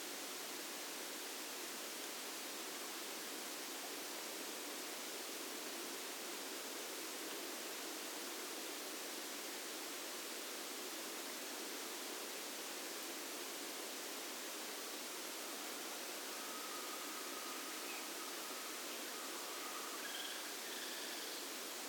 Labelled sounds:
Northern Hawk-Owl (Surnia ulula)